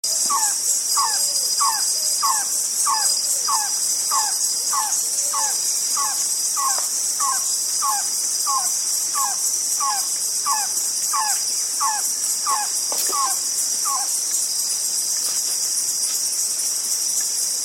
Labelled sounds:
Yellow-billed Cuckoo (Coccyzus americanus)
- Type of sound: call
- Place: Reserva Biológica das Perobas, Tuneiras do Oeste, Brazil
- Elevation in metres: 500
- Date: 2019-02-03 09:00